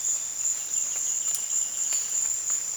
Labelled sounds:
Pygmy Antwren (Myrmotherula brachyura)
- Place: Regina, Arrondissement of Cayenne, French Guiana
- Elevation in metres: 50
- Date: 2022-06-07 06:00
- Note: Raw recording